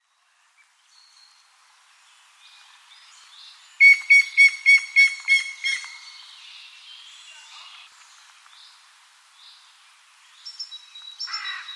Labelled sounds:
Grey-headed Woodpecker (Picus canus)
- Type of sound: song
- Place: Eriskircher Ried FN, Germany
- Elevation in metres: 400
- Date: 2015-05-17 09:30